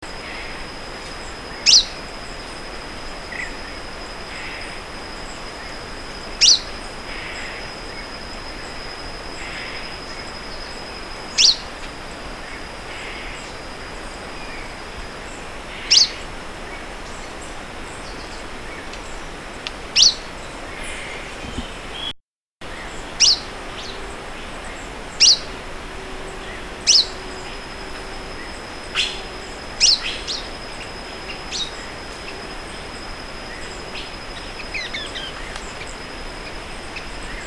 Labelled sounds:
Unicolored Antwren (Myrmotherula unicolor)
- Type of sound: call
- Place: Ubatuba, SP. Fazenda Angelim, Brazil
- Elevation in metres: 30
- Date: 2010-07-05 16:04
- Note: Male and female (0:34) uttering different calls